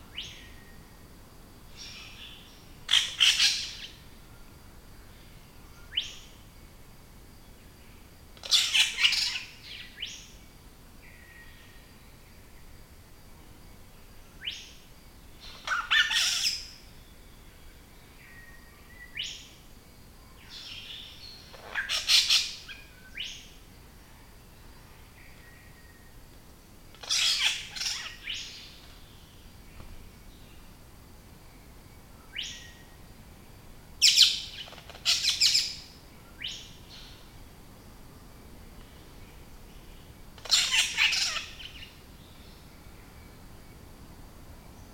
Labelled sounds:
Tooth-billed Bowerbird (Scenopoeetes dentirostris)
- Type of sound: song